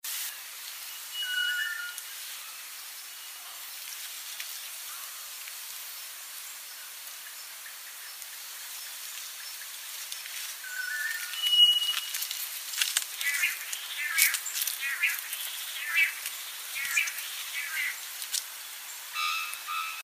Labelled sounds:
Long-tailed Manakin (Chiroxiphia linearis)
- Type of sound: call
- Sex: male
- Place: Children's Eternal Rain Forest Bajo del Tigre, Costa Rica
- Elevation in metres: 1400
- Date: 2016-07-31 12:00
- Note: Same birds from XC332571 and XC332572, doing flight display on a branch together, about 40ft from me. Amplified and high pass filter with Audacity